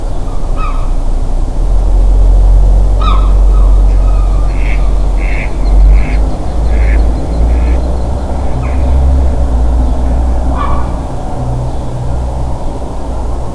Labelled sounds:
Mallard (Anas platyrhynchos)
- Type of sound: flight call
- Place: Great Britain (near Highbridge), Somerset, England, United Kingdom
- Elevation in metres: 10
- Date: 2023-06-14 04:45